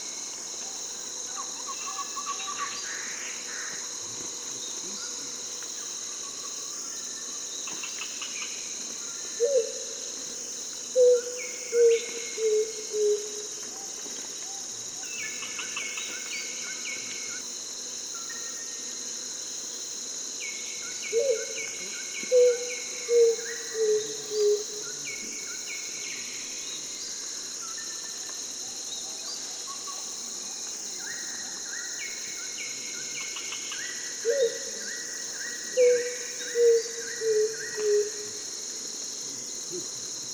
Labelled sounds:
Short-toed Coucal (Centropus rectunguis)
- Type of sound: song